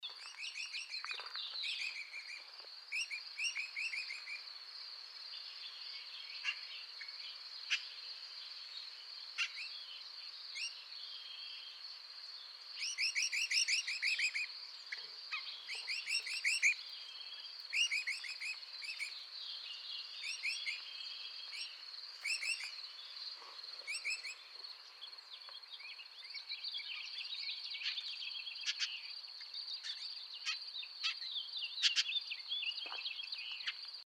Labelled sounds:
Bullock's Oriole (Icterus bullockii)
- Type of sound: call, flight call, excited flight call
- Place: Portal, Arizona, United States
- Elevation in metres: 1400
- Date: 2014-07-12 04:47